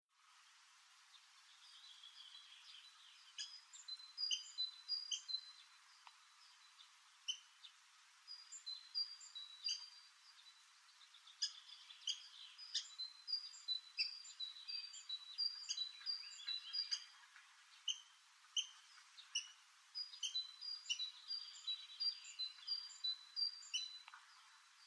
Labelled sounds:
Water Rail (Rallus aquaticus)
- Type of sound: call
- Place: Višnjevac, Općina Osijek, Osječko-baranjska županija, Croatia
- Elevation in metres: 90
- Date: 2021-03-26 12:00